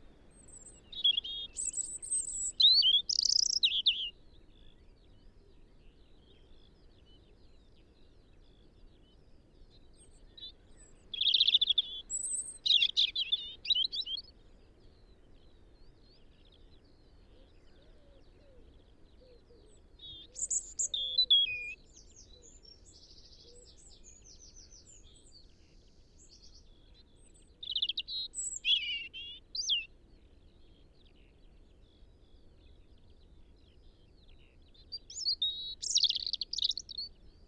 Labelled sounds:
European Robin (Erithacus rubecula)
- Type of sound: song